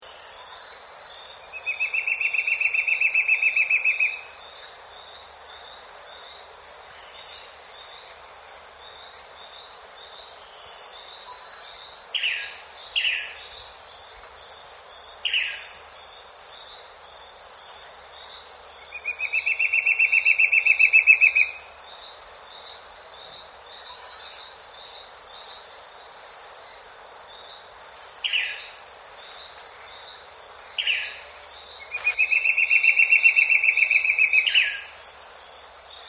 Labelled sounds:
Western Fire-eye (Pyriglena maura)
- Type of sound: song
- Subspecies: hellmayri
- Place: Miguelito, Cochabamba, Bolivia
- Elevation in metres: 1400
- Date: 1992-09-09 13:00